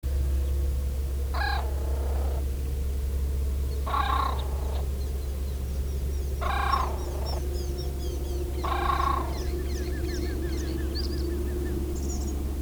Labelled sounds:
Great Crested Grebe (Podiceps cristatus)
- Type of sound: song
- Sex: male
- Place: Khromtau District, Aktobe, Kazakhstan
- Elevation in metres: 260
- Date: 2014-04-27 20:00